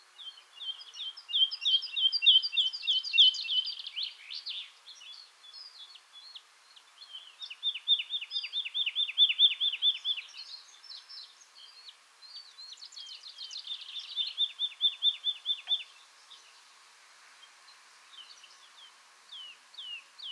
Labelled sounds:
Woodlark (Lullula arborea)
- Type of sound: song